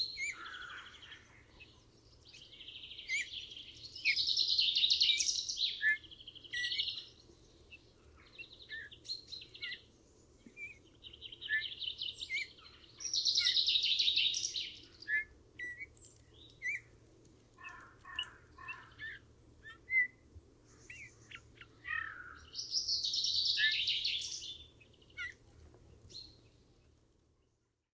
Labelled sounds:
Eurasian Bullfinch (Pyrrhula pyrrhula)